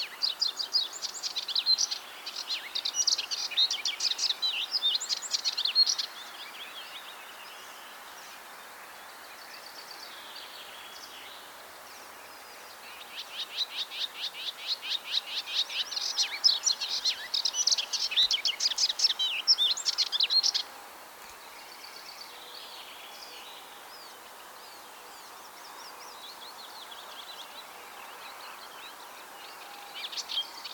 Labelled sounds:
Melodious Warbler (Hippolais polyglotta)
- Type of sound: song